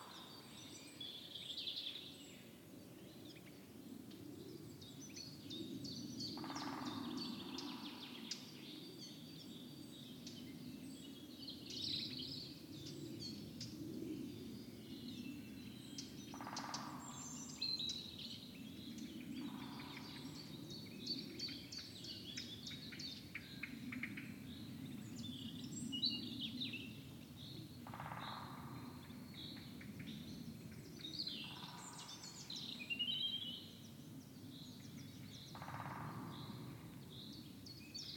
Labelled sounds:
Great Spotted Woodpecker (Dendrocopos major)
- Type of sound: drumming